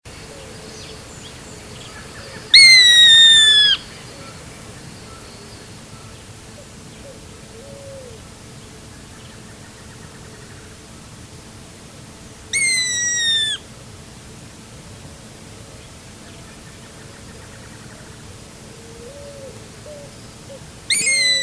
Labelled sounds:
Short-tailed Hawk (Buteo brachyurus)
- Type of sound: call
- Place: Usina Zillo Lorenzetti - Quatá, Sao Paulo State, Brazil
- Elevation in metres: 550
- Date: 2006-09-29 14:32